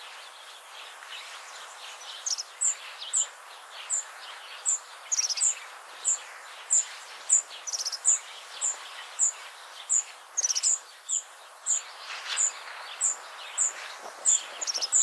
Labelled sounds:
European Serin (Serinus serinus)